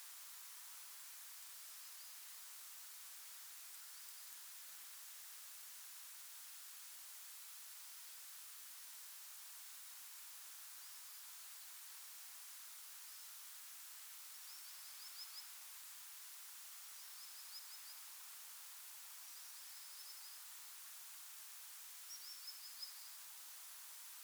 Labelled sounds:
Common Sandpiper (Actitis hypoleucos)
- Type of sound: nocturnal flight call
- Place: Tartu, Tartu City, Tartu maakond, Estonia
- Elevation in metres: 70
- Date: 2020-08-06 23:30
- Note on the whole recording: Heavy editing